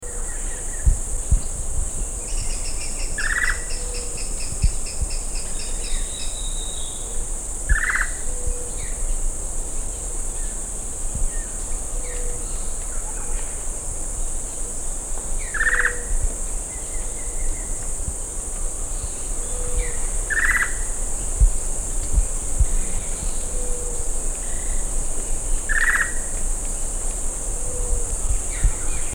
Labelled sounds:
Kastanjeryggmaurfugl (Myrmeciza exsul)
- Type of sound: call
- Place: Rio Palenque, Patricia Pilar, Pichincha, Ecuador
- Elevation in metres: 250
- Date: 2005-04-24 9:00